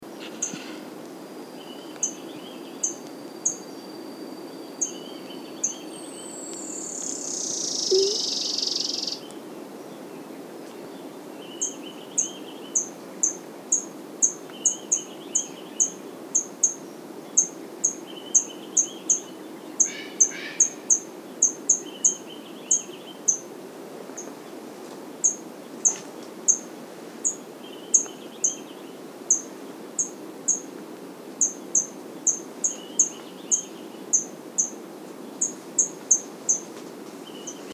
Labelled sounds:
Buff-barred Warbler (Phylloscopus pulcher)
- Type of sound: call, song
- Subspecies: pulcher
- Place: Wolong-Balangshan Rd, bends below tunnel, Sichuan, China
- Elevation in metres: 3300
- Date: 2013-05-30 11:00
- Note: Altitude could have been a bit higher than this, perhaps 3500m